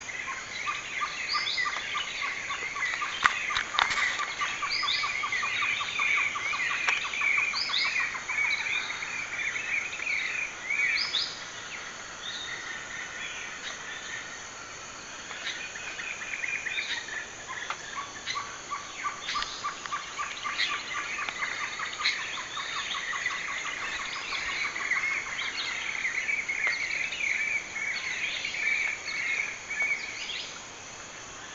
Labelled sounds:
Black Nunbird (Monasa atra)
- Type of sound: Song
- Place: Puerto Ajacucho, Venezuela
- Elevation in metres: 250
- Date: 2011-03-24
- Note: The most western point of the new range of the species. The bird seen well